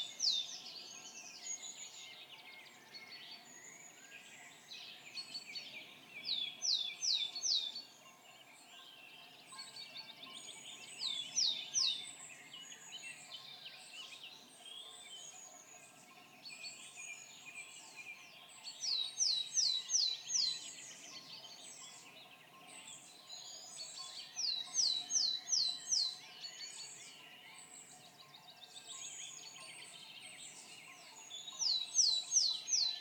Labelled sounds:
Willow Tit (Poecile montanus)
- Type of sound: song